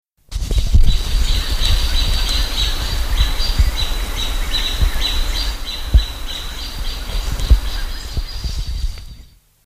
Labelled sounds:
Crowned Hornbill (Lophoceros alboterminatus)
- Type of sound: call
- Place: Ndundulu, Udzungwa Mts, Iringa Region, Tanzania
- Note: Call from one individual. Possible excited due to Crown Eagle being present